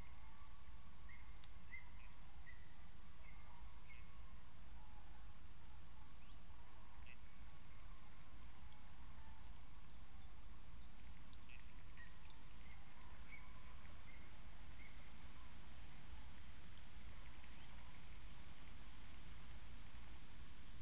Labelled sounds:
Greater Spotted Eagle (Clanga clanga)